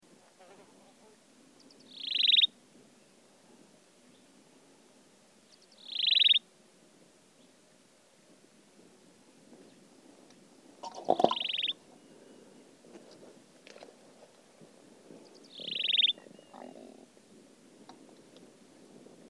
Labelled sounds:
Grey-backed Cisticola (Cisticola subruficapilla)
- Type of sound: song
- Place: Tarkuni Valley, Tswalu Kalahari Reserve, Northern Cape, South Africa
- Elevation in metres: 1300
- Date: 2014-11-30 09:00